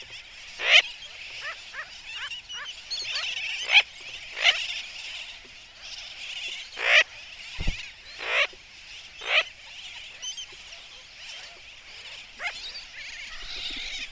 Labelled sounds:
Sooty Tern (Onychoprion fuscatus)
- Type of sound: call